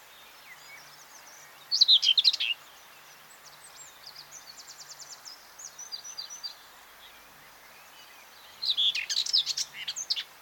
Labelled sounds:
Common Whitethroat (Curruca communis)
- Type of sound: song